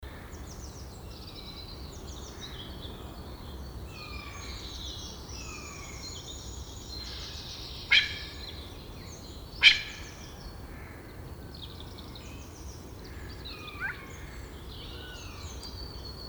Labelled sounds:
Lady Amherst's Pheasant (Chrysolophus amherstiae)
- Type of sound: call
- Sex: male
- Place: Central Bedfordshire, England, United Kingdom
- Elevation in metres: 100
- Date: 1995-04-24 06:40
- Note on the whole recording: Lady A soundscape ... parabolic ... not filtered ... no idea of the current status of this species